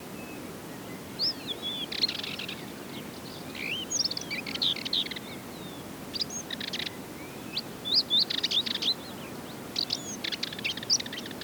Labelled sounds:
Dartford Warbler (Curruca undata)
- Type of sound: song
- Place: Ribeira, Tavira, Faro, Portugal
- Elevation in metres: 120
- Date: 2020-06-05 09:30